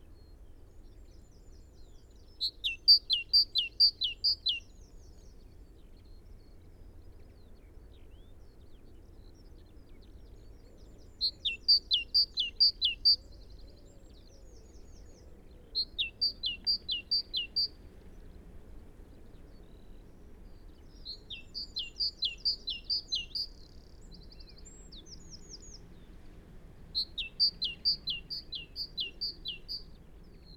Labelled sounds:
Great Tit (Parus major)
- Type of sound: song